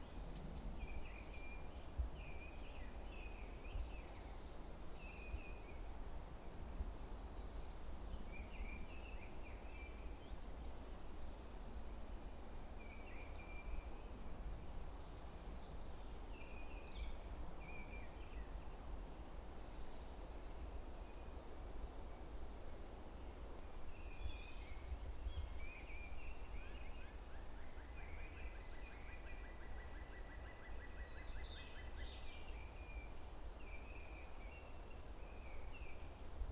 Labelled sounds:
Northern Goshawk (Accipiter gentilis)
- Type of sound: call
- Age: adult
- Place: Arrondissement de Quimper (near Scaër), Finistere, Brittany, France
- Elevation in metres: 200
- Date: 2023-03-15 07:15